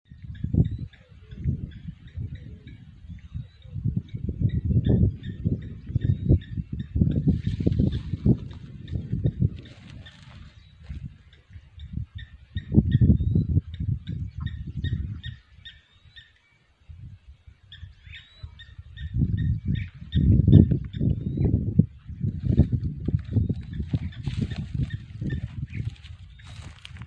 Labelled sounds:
Blacksmith Lapwing (Vanellus armatus)
- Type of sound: call
- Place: Nanja dam, Monduli, Arusha Region, Tanzania
- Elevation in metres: 1400
- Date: 2020-08-19